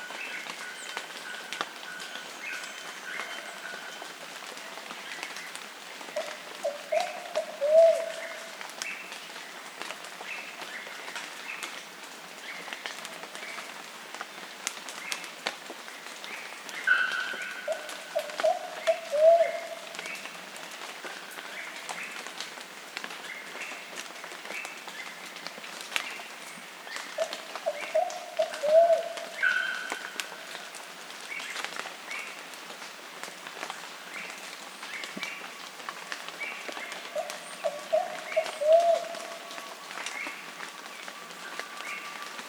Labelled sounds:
Plumbeous Pigeon (Patagioenas plumbea)
- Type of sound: song